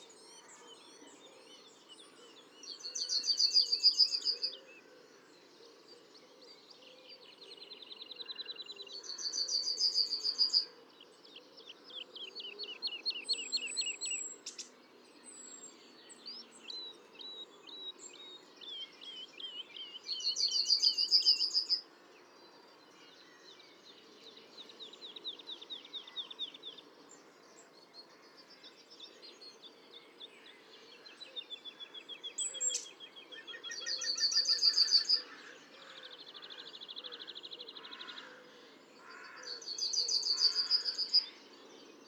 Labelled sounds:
Yellowhammer (Emberiza citrinella)
- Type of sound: song